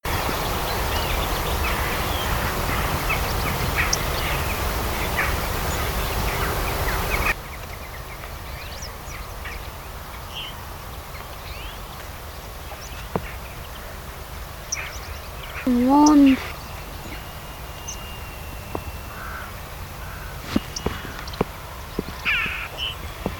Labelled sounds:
Yellowhammer (Emberiza citrinella)
- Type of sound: call
- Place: Great Britain (near Titchfield), Hampshire, England, United Kingdom
- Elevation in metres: 0
- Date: 2020-10-19 09:00
- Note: Rarity here. More calls